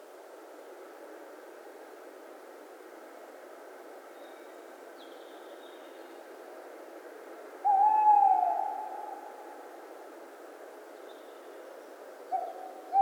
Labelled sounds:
Tawny Owl (Strix aluco)
- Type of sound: song